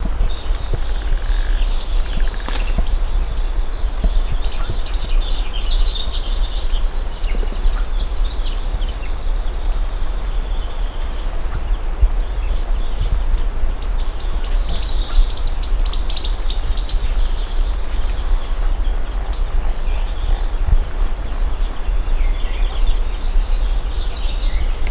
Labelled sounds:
Madagascar Green Pigeon (Treron australis)
- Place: Antsirabe, Sambava, Antsiranana Province, Madagascar
- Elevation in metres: 480
- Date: 2020-10-20 07:35